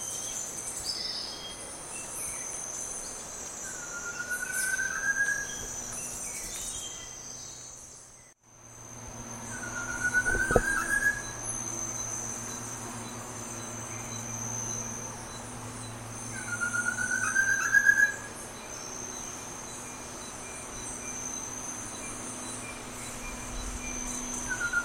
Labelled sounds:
Thicket Antpitta (Hylopezus dives)